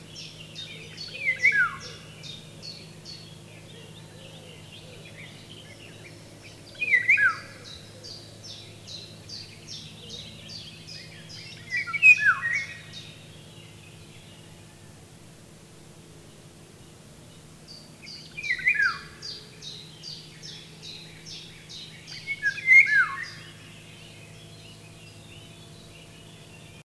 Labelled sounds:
Eurasian Golden Oriole (Oriolus oriolus)